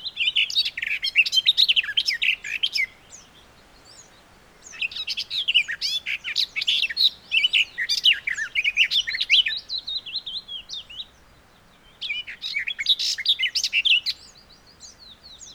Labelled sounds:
Garden Warbler (Sylvia borin)